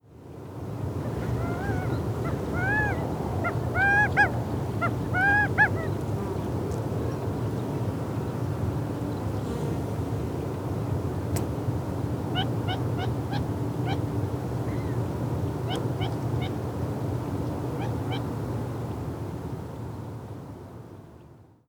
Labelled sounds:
Gambel's Quail (Callipepla gambelii)
- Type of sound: call, song
- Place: Sonny Bono Salton Sea National Wildlife Refuge, near Calipatria, Imperial County, California, United States
- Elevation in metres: -70
- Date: 2017-02-15 14:01